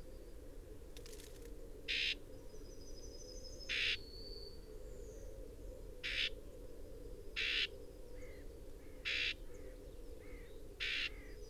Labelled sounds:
Common Whitethroat (Curruca communis)
- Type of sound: call